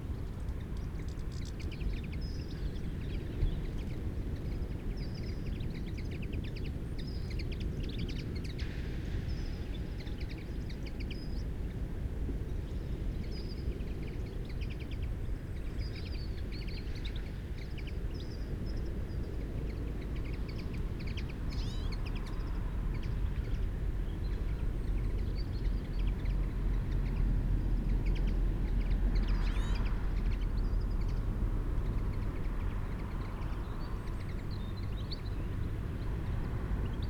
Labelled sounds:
European Goldfinch (Carduelis carduelis)